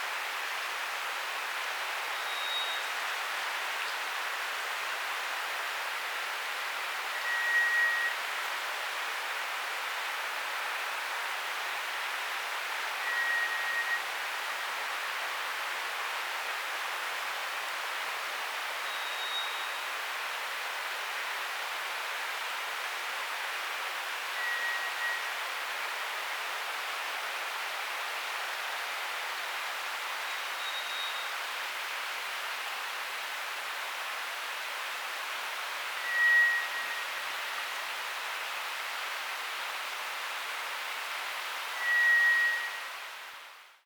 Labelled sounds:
White's Thrush (Zoothera aurea)
- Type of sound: song